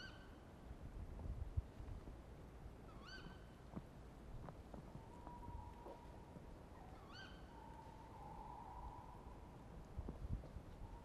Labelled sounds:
Ural Owl (Strix uralensis)